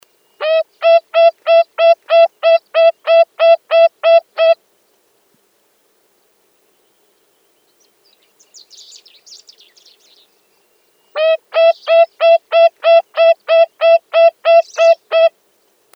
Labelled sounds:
Acacia Pied Barbet (Tricholaema leucomelas)
- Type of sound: song
- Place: Exact location unknown - Eastern Cape, South Africa
- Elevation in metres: 250
- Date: 1964-04-14 09:00